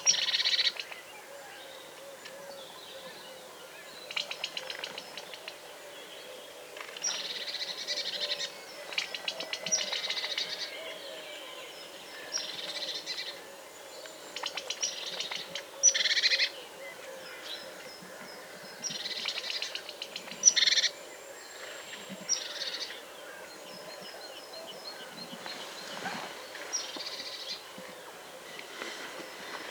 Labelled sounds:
California Quail (Callipepla californica)
- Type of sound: call